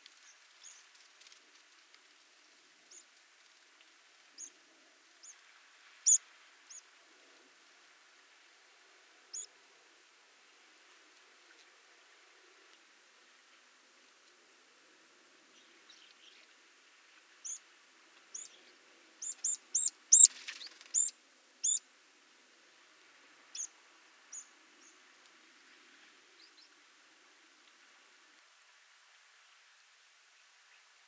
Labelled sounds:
European Rock Pipit (Anthus petrosus)